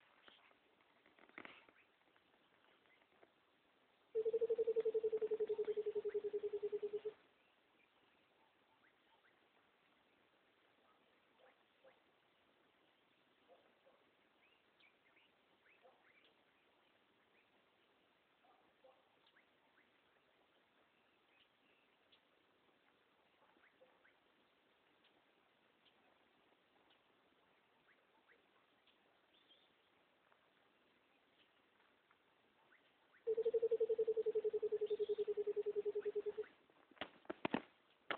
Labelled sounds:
Burchell's Coucal (Centropus burchellii)
- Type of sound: call, song
- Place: Mbombela (near Nelspruit), Ehlanzeni, Mpumalanga, South Africa
- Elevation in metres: 750
- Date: 2013-11-02 06:30
- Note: 10m from me